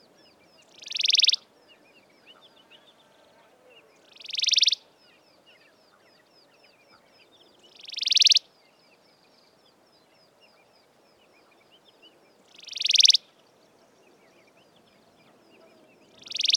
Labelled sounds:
Grey-backed Cisticola (Cisticola subruficapilla)
- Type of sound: call
- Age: adult
- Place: Makana Local Municipality (near Glen Ambrose), Western District, Eastern Cape, South Africa
- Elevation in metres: 360
- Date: 2021-10-24 10:00
- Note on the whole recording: Grey-backed Cisticola calling from a small Acacia tree on the roadside in springtime